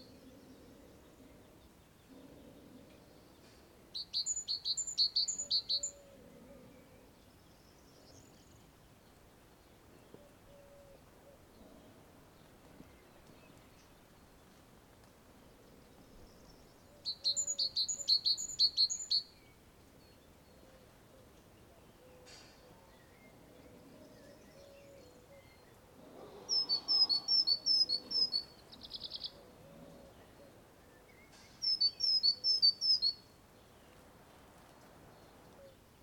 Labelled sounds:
Great Tit (Parus major)
- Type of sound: song